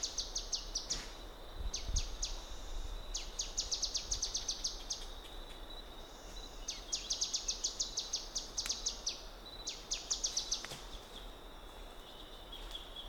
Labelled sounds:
Purple-naped Sunbird (Kurochkinegramma hypogrammicum)
- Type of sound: alarm call, call
- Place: Kedah . Gunung Leuser National Park, Sumatra, Indonesia
- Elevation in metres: 1200
- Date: 2016-09-10
- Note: No modifications to upload sound. Recorded in primary/secondary rainforest